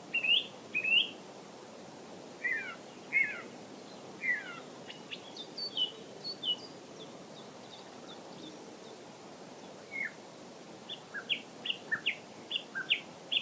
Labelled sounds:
Song Thrush (Turdus philomelos)
- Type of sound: song